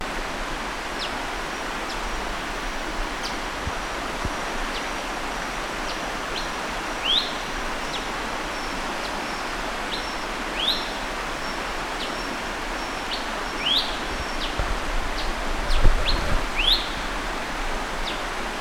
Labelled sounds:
Horsfield's Babbler (Malacocincla sepiaria)
- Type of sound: song
- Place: Tawau Hills Park, Sabah, Malaysia
- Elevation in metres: 266
- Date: 2011-04-11 06:30
- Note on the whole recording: Two birds, one giving constant staccato notes, the other giving 2 to 3 noted phrases with loud up-slurred note